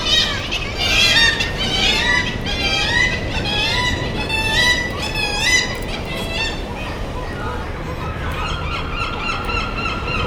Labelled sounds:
Black-legged Kittiwake (Rissa tridactyla)